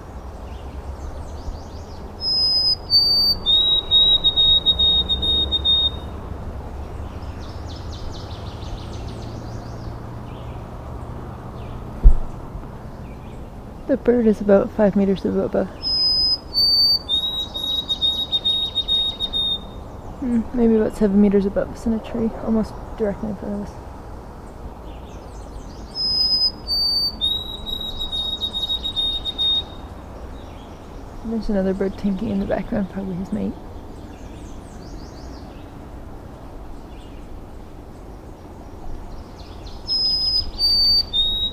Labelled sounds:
White-throated Sparrow (Zonotrichia albicollis)
- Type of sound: song